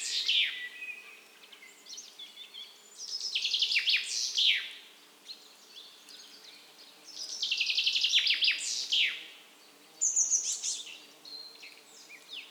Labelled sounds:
Common Chaffinch (Fringilla coelebs)
- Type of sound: song